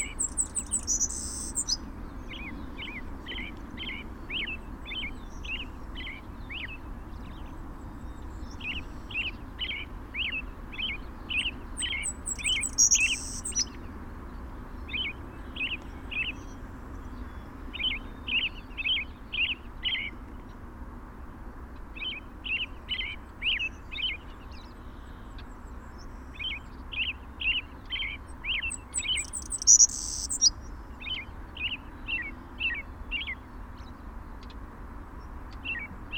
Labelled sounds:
Savannah Sparrow (Passerculus sandwichensis)
- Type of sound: song